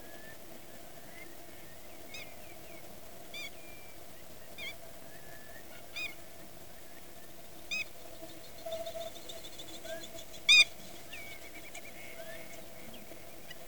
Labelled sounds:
Bar-tailed Godwit (Limosa lapponica)
- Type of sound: call, flight call
- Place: Tacumshin Lake (East End), County Wexford, Ireland
- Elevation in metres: 0
- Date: 2023-08-30 02:30